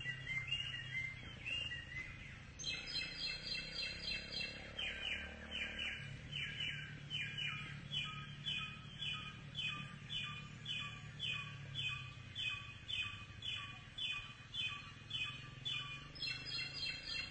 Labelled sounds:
Bare-throated Whistler (Pachycephala nudigula)
- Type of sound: song